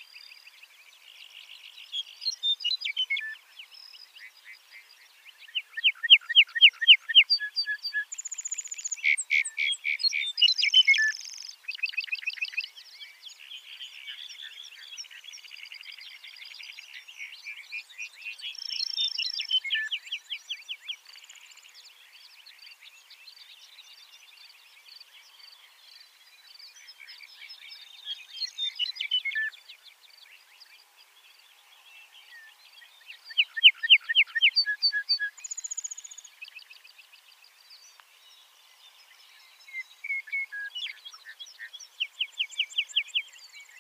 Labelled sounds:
Lark Bunting (Calamospiza melanocorys)